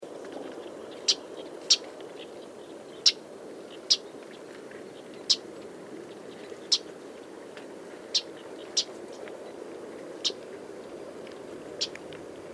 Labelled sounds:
Common Yellowthroat (Geothlypis trichas)
- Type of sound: call
- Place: Pt Reyes, Marin County, California, United States
- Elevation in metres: 150
- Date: 2017-10-05 07:58